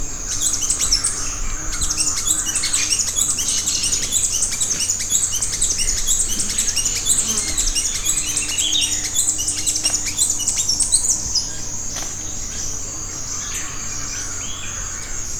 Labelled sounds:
Pearly-breasted Conebill (Conirostrum margaritae)
- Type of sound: song
- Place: Isla Riberalta, Beni, BO, Bolivia
- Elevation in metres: 150
- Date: 2005-11-14 07:00
- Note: Habitat: A few mid-stature trees in tall Cecropia woodland. Weather: Clear, humid. Perch height: 10m. Distance to observer: 15m. Id-ed by: Voice+Sight. Sex of main vocalizer: ?. Number vocalizing: 1